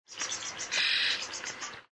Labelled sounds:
Red-billed Oxpecker (Buphagus erythrorynchus)